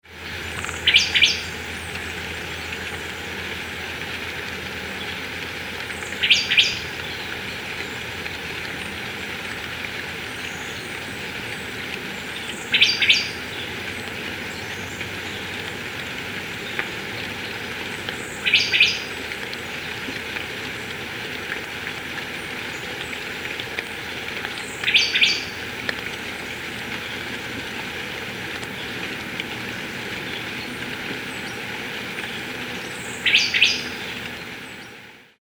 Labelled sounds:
Bay Wren (Cantorchilus nigricapillus)
- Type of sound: song
- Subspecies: nigricapillus
- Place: Santo Domingo: 'Tinalandia', Ecuador
- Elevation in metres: 850
- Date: 1995-08-27 06:30